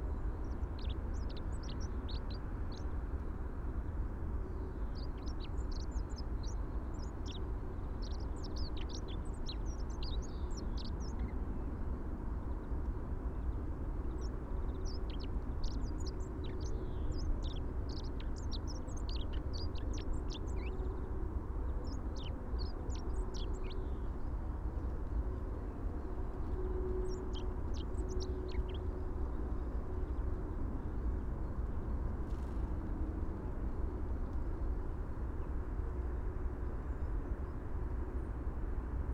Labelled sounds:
Dunnock (Prunella modularis)